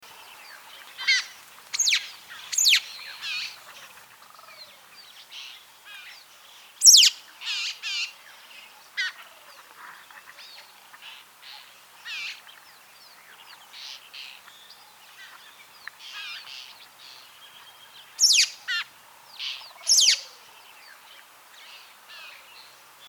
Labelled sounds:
Rufous-tailed Weaver (Histurgops ruficauda)
- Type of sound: call
- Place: Ndutu Safari Lodge, Ngorongoro, Arusha Region, Tanzania
- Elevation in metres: 1600
- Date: 2017-11-03 07:39